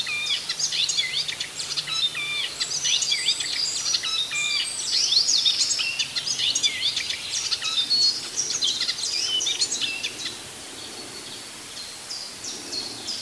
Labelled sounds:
Icterine Warbler (Hippolais icterina)